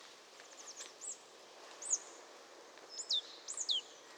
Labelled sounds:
Marsh Tit (Poecile palustris)
- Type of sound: call, flight call, call like hawfinch
- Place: Ville-d'Avray, Hauts-de-Seine, Île-de-France, France
- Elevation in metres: 130
- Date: 2020-11-14 07:30